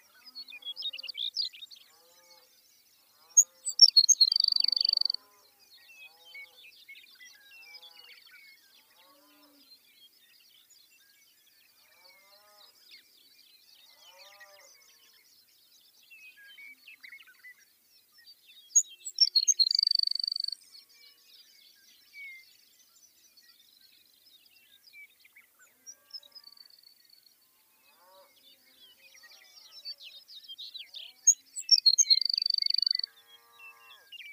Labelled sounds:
Baird's Sparrow (Centronyx bairdii)
- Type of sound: song